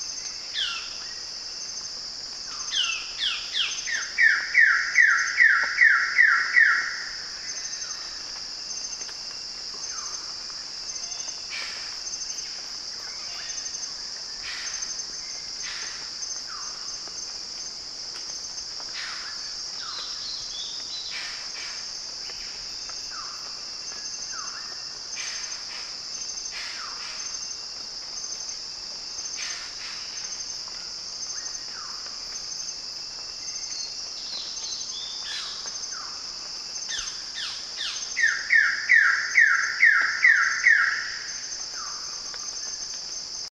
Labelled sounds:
Wilson's Bird-of-paradise (Diphyllodes respublica)